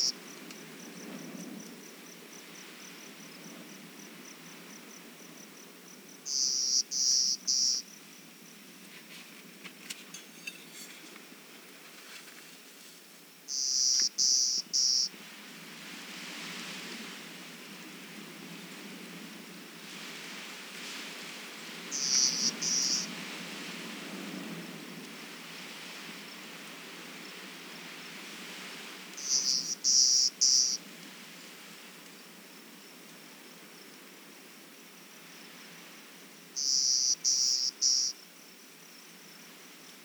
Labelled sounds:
Clay-colored Sparrow (Spizella pallida)
- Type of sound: song